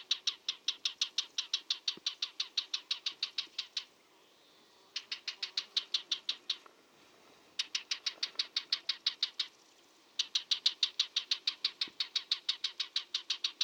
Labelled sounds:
Barred Warbler (Curruca nisoria)